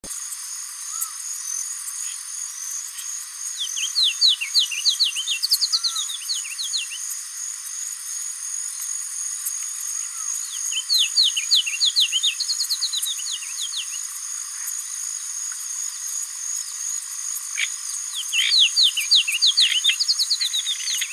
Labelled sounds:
Masked Yellowthroat (Geothlypis aequinoctialis)
- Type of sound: song
- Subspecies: aequinoctialis
- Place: Bagre, State of Pará, Brazil
- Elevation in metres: 20
- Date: 2015-07-03 06:00
- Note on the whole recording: floating grass and bushes in varzea habitat